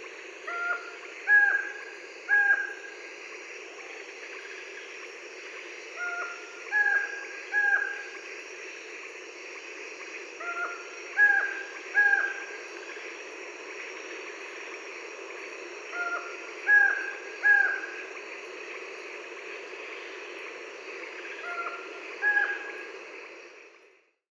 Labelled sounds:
Lined Forest Falcon (Micrastur gilvicollis)
- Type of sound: song